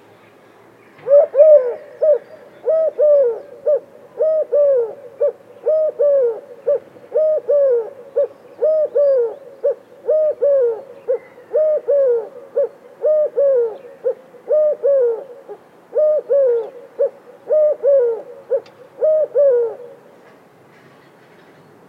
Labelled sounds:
Eurasian Collared Dove (Streptopelia decaocto)
- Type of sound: song